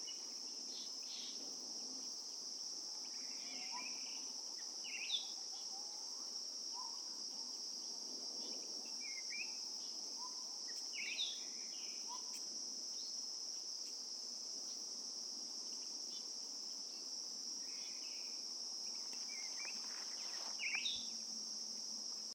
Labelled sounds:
Black-crested Bulbul (Rubigula flaviventris)